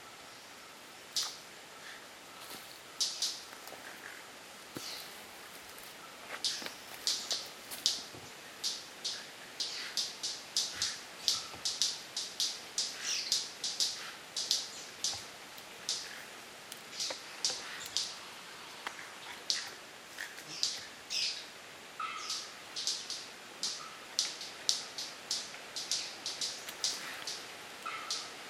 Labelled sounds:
White-bearded Manakin (Manacus manacus)